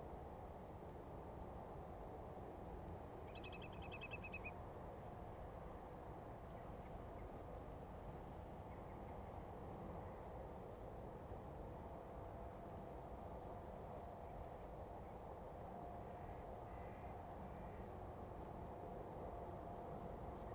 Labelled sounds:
Eurasian Whimbrel (Numenius phaeopus)
- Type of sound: flight call